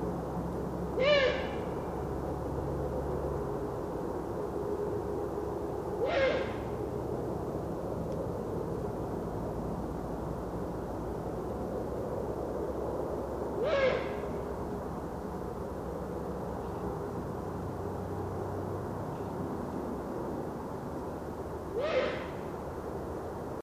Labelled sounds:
Eurasian Eagle-Owl (Bubo bubo)